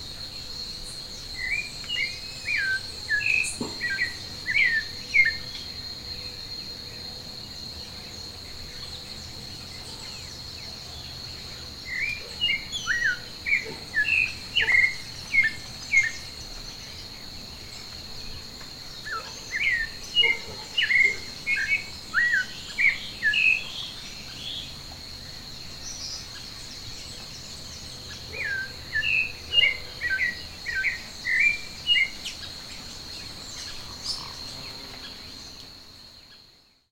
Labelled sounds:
Clay-colored Thrush (Turdus grayi)
- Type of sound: song